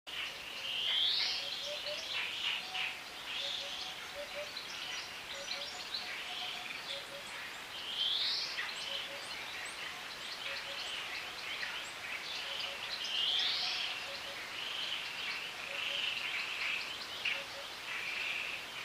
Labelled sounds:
European Greenfinch (Chloris chloris)
- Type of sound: call
- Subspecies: aurantiiventris
- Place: cerca del real de la jara, sevilla, andalucía, Spain
- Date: 2015-06-17